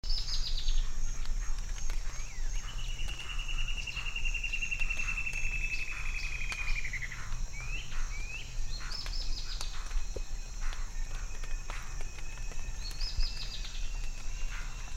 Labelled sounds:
White-browed Antbird (Myrmoborus leucophrys)
- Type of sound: song
- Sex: male
- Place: Itaituba, Para, Brazil
- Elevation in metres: 180
- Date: 2011-12-03 12:30